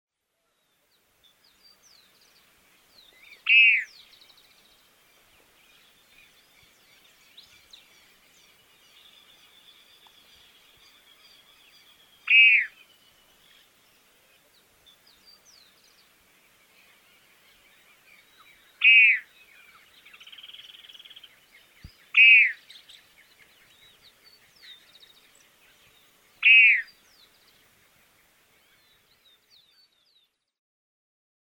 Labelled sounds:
Suiriri Flycatcher (Suiriri suiriri)
- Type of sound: Call
- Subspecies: suiriri
- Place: Estancia El Potrero (area Norte), Gualeguaychu, Entre Rios, Argentina
- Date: 2005-10-18